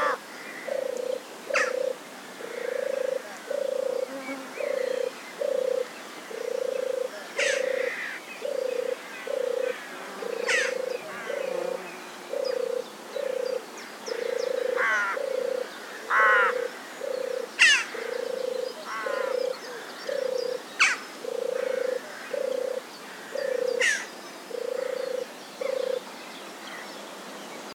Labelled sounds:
European Turtle Dove (Streptopelia turtur)
- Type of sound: song